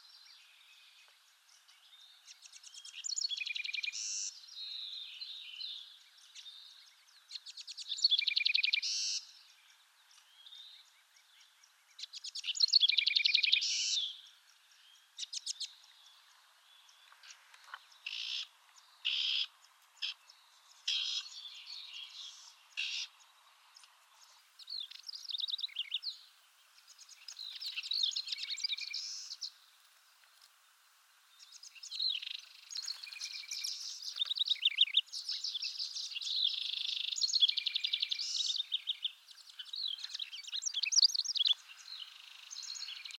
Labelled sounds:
House Wren (Troglodytes aedon)